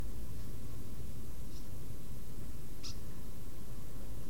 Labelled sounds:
Common Starling (Sturnus vulgaris)
- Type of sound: flight call, nocturnal flight call
- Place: Great Britain (near Hunmanby), North Yorkshire, England, United Kingdom
- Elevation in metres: 60
- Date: 2021-11-14 23:00